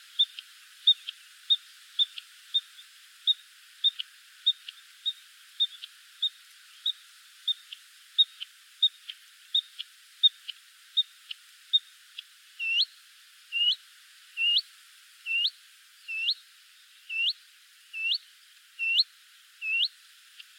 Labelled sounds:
Bluethroat (Luscinia svecica)
- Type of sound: alarm call